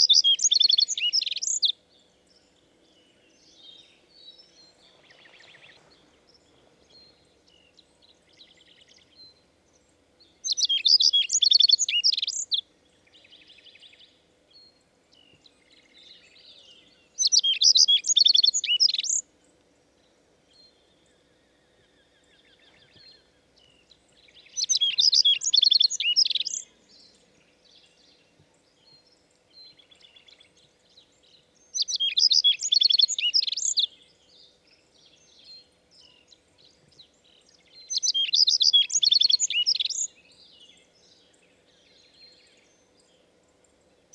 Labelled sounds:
Yellow-throated Bunting (Emberiza elegans)
- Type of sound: song